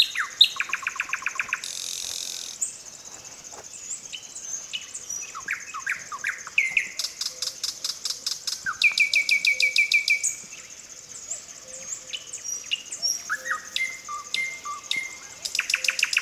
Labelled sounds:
Thrush Nightingale (Luscinia luscinia)
- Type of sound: song